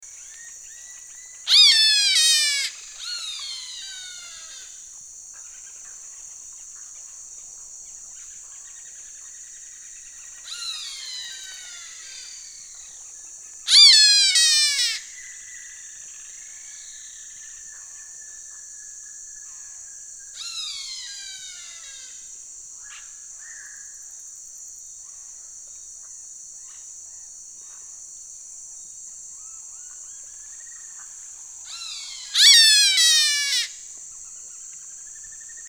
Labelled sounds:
Slender-billed Kite (Helicolestes hamatus)
- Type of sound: call
- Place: Napo Wildlife Center, Orellana, Ecuador
- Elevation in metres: 250
- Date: 2012-01-29 14:40
- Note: natural vocalization; calls from a bird perched on top of a tall tree along a large creek, with another individual audible in the background